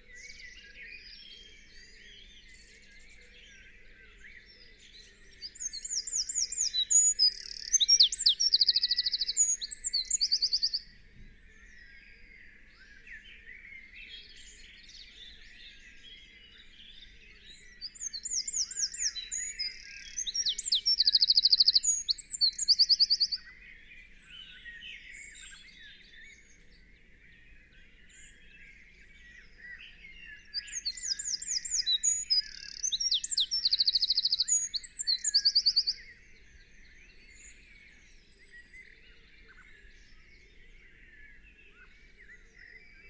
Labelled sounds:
Eurasian Wren (Troglodytes troglodytes)
- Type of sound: song